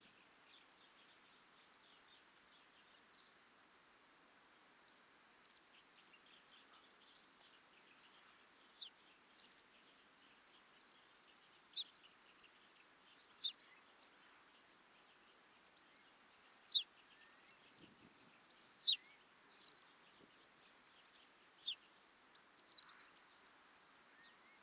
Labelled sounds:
Lapland Longspur (Calcarius lapponicus)
- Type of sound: flight call
- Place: Kilnsea, East Riding of Yorkshire, England, United Kingdom
- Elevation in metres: 0
- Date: 2016-09-23 10:00
- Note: single bird flying south